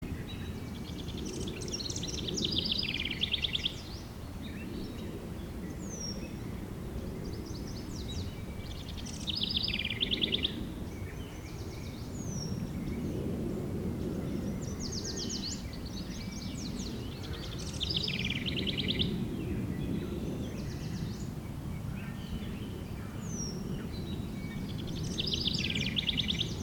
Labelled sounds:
House Wren (Troglodytes aedon)
- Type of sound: song
- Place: Glen Cove, Nassau, New York, United States
- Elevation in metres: 0
- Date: 2015-05-03 11:00